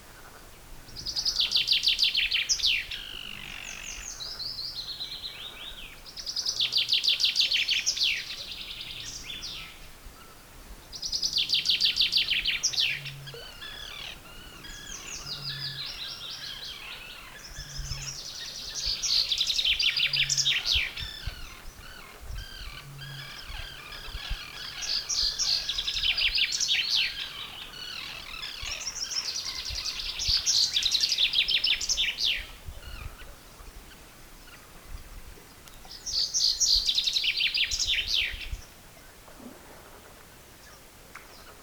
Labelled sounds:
Common Chaffinch (Fringilla coelebs)
- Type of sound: song